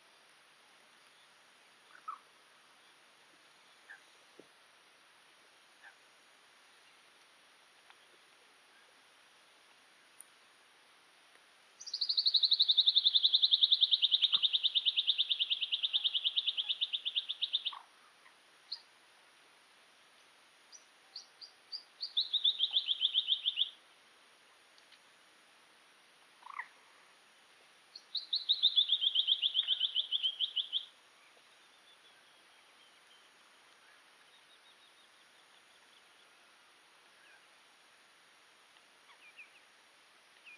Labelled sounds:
Western Rock Nuthatch (Sitta neumayer)